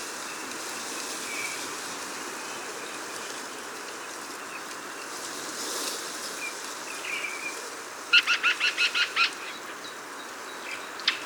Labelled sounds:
Ring Ouzel (Turdus torquatus)
- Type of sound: song